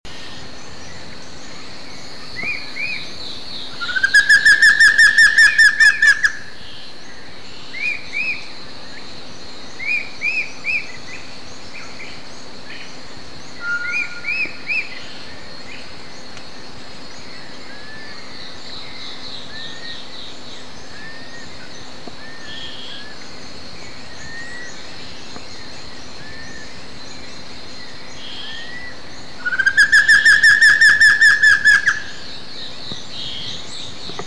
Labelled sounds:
Giant Antshrike (Batara cinerea)
- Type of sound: song
- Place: Parque Estadual Intervales, SP, Brazil
- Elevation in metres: 900